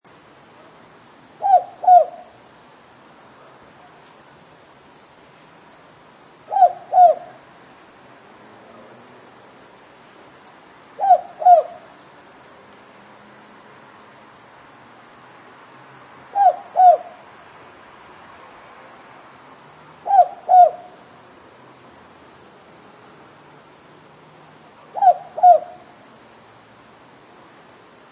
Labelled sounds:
Australian Boobook (Ninox boobook)
- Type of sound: call
- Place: Black Hill Conservation Park, Athelstone, South Australia, Australia
- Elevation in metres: 160
- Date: 2008-04-26 20:30
- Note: Atlas of Living Australia has the Southern Boobook listed as Ninox (Ninox) novaeseelandiae So I am a bit confused about the scientific name. This is a recording I found, made some years ago. I have since actually seen an Southern Boobook in the park during the day, when some other birds were harassing it